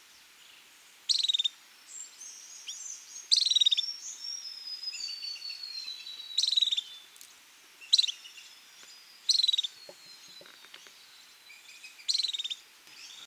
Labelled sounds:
Mottle-cheeked Tyrannulet (Phylloscartes ventralis)
- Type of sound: song